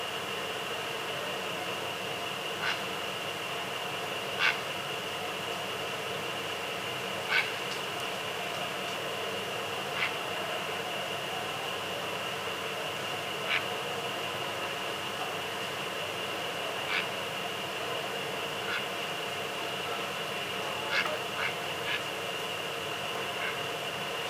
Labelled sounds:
Purple Heron (Ardea purpurea)
- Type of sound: nocturnal flight call
- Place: Montpellier, Hérault, Occitanie, France
- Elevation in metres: 40
- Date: 2023-03-31 04:36